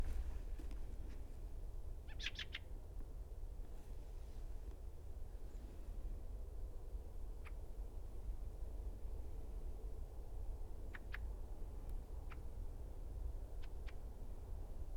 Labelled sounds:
Fieldfare (Turdus pilaris)
- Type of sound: alarm call, call
- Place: Ryedale District (near West Heslerton), North Yorkshire, England, United Kingdom
- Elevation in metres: 170
- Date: 2016-01-18 08:21